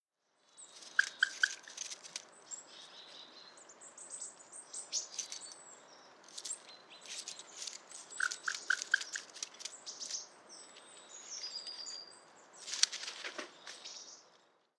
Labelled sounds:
Black Woodpecker (Dryocopus martius)
- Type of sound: call, wing beats
- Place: Rönnholmen, Västerbottens län, Sweden
- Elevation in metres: 0
- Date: 2021-09-17 11:00
- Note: BW landing and climbing a pine tree